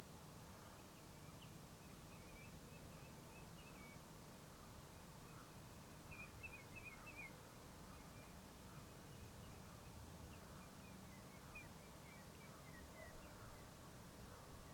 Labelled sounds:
Common Redshank (Tringa totanus)
- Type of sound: nocturnal flight call
- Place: Gorredijk, Opsterland, Friesland, Netherlands
- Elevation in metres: 0
- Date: 2022-04-12 02:00
- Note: More like a group